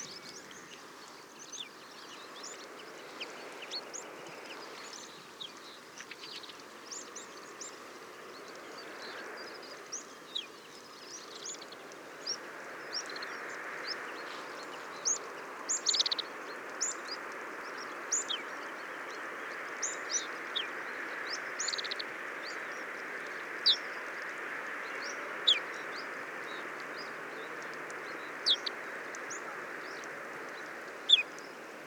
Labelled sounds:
Lapland Longspur (Calcarius lapponicus)